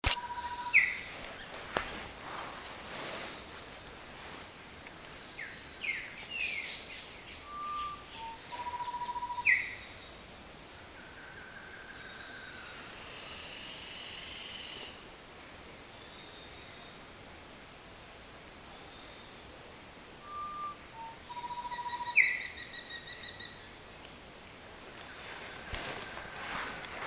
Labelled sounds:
Niceforo's Wren (Thryophilus nicefori)
- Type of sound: song
- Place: Los Santos, Santander, Colombia
- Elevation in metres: 1300
- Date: 2014-05-17 07:00